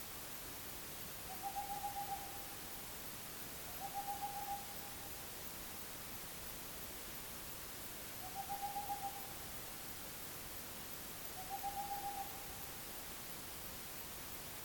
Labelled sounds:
Boreal Owl (Aegolius funereus)